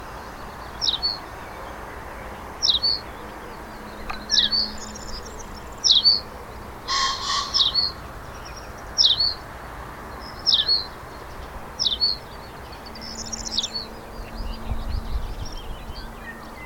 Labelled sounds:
Tawny Pipit (Anthus campestris)
- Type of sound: song
- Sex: male
- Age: adult
- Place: Gmina Leszno (near Grądy), Powiat warszawski zachodni, Mazowieckie, Poland
- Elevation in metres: 90
- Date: 2021-05-05 07:00